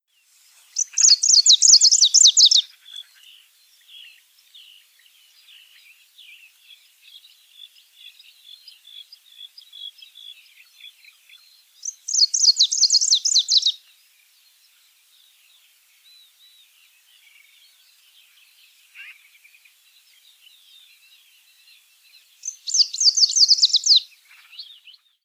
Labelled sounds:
Greenish Warbler (Phylloscopus trochiloides)
- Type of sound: song
- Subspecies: viridanus
- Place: Nura valley, Aqmola province, Kazakhstan
- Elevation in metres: 320
- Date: 2013-05-11 06:00